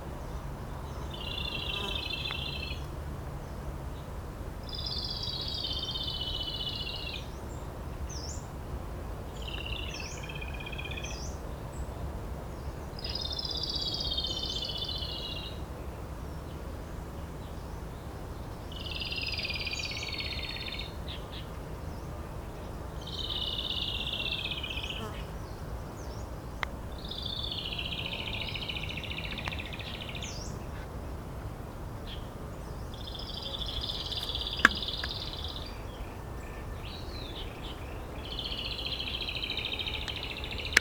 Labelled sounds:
Rufous-tailed Robin (Larvivora sibilans)
- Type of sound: song